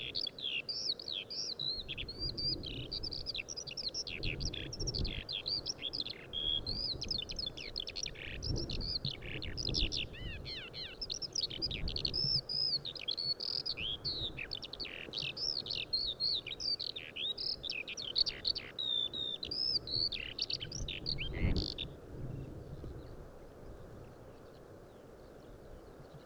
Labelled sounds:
Eurasian Skylark (Alauda arvensis)